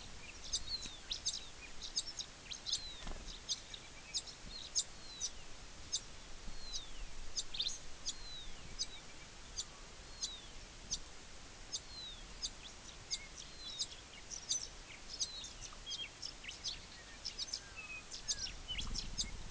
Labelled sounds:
Rufous Songlark (Cincloramphus mathewsi)
- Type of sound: song